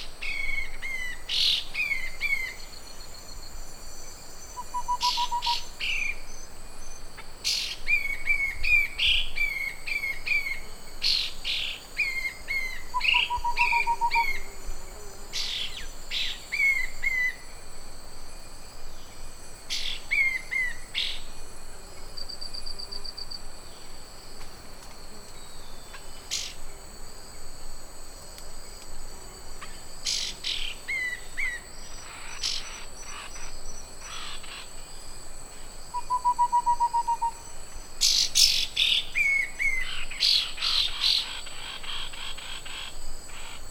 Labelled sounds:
Ferruginous Babbler (Pellorneum bicolor)
- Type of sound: call